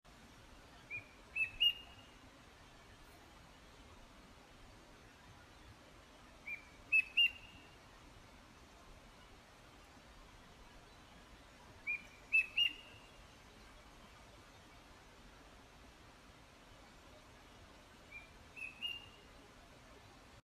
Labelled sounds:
Urrao Antpitta (Grallaria urraoensis)
- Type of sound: song
- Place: RNA El Colibrí del Sol, Páramo de Frontino, Antioquia, Colombia
- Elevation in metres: 3500
- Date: 2017-07-27 06:30